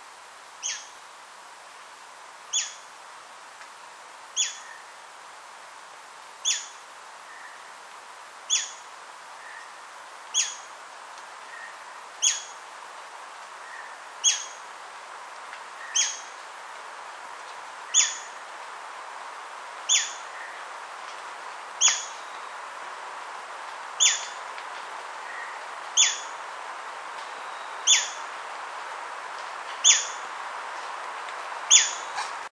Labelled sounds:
Russet-winged Spadebill (Platyrinchus leucoryphus)
- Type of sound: call